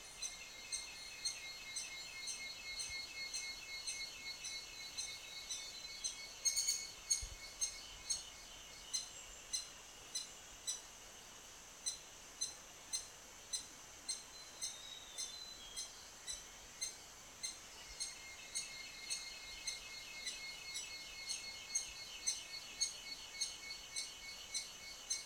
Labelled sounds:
Maroon Woodpecker (Blythipicus rubiginosus)